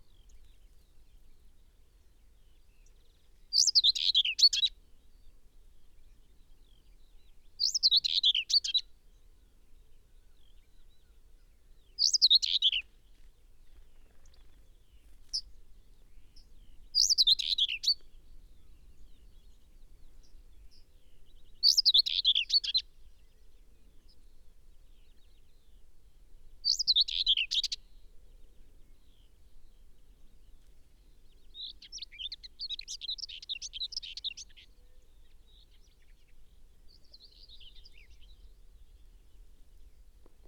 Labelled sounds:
Common Whitethroat (Curruca communis)
- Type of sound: song